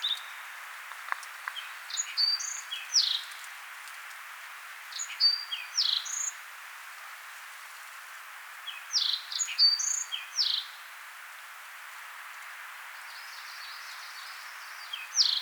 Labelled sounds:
Black-faced Bunting (Emberiza spodocephala)
- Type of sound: song